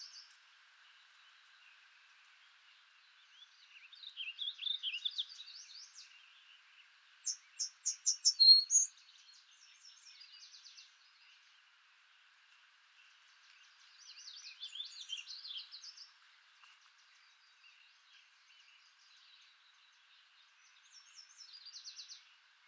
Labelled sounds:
Song Sparrow (Melospiza melodia)
- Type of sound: song